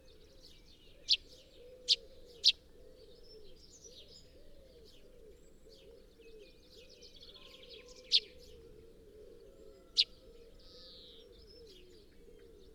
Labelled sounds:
Eurasian Tree Sparrow (Passer montanus)
- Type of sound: call
- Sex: female, male
- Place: Ryedale District (near Helperthorpe), North Yorkshire, England, United Kingdom
- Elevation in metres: 80
- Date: 2013-06-13 05:08